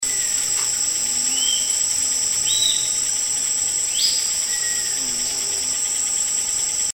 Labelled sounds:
Grey-crowned Flatbill (Tolmomyias poliocephalus)
- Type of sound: call
- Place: Finca Las Delicias - Valparaíso, Caquetá, Colombia
- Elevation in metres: 240
- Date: 2021-04-04 10:00